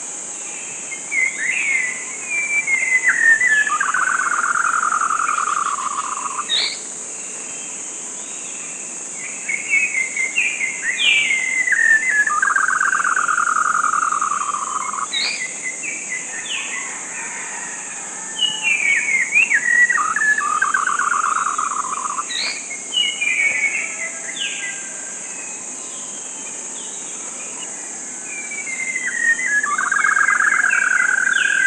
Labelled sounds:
White-browed Shama (Copsychus luzoniensis)
- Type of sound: song
- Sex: male
- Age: adult
- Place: Los Banos (near Los Baños), Laguna, Calabarzon, Philippines
- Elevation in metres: 170
- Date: 1985-03-14 06:10
- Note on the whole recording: Dense undergrowth in tall forest along road up the mountain. One bird seen